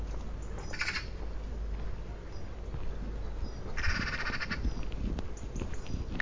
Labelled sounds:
Eurasian Magpie (Pica pica)
- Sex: male
- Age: adult
- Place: Great Britain, Somerset, England, United Kingdom
- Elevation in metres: 10
- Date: 2021-09-11 06:55